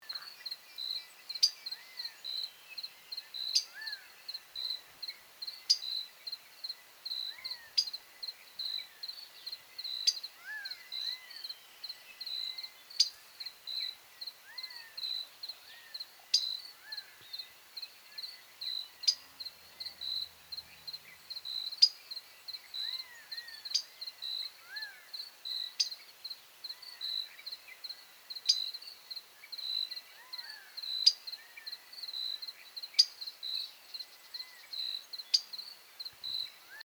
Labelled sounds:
Blue Grosbeak (Passerina caerulea)
- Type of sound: call
- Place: Cibola National Wildlife Refuge (near Cibola), La Paz County, Arizona, United States
- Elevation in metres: 70
- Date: 2020-05-18 05:30
- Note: About 6m away in shrubby underbrush of cottonwood grove